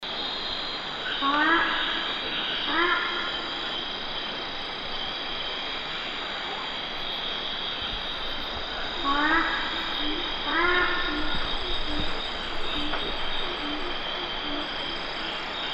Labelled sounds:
Collared Brushturkey (Talegalla jobiensis)
- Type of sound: song
- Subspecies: jobiensis
- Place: Keki Lodge area, Madang Province, Papua New Guinea
- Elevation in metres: 850
- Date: 2015-08-02 05:55
- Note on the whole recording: The same bird as XC267864, XC267866